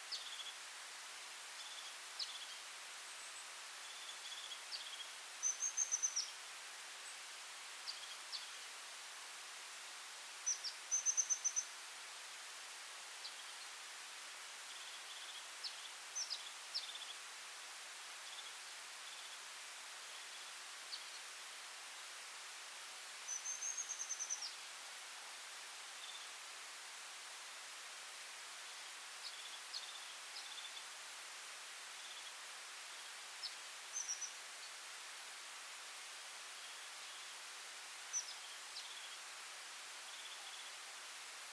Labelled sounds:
European Crested Tit (Lophophanes cristatus)